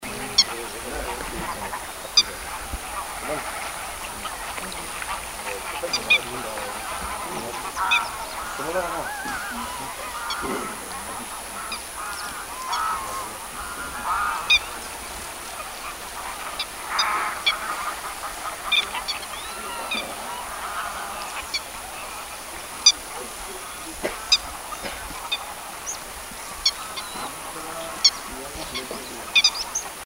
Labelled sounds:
Grey-headed Lapwing (Vanellus cinereus)
- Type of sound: call
- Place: Kaziranga National Park, Sohola Beel, Assam, India
- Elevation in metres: 70
- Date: 2012-11-25 08:30
- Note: Several birds seen in the muddy/grassy edges of the beel